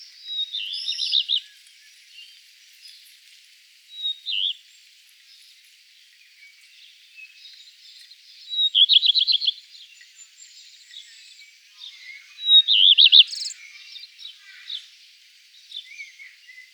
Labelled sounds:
Common Redstart (Phoenicurus phoenicurus)
- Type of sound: song
- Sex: male
- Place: Gerfalco, Grosseto, Tuscany, Italy
- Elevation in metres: 750
- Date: 2013-06-02 18:00